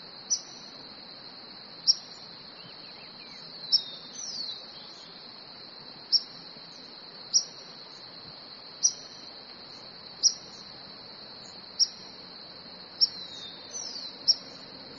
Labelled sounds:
Black Phoebe (Sayornis nigricans)
- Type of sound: song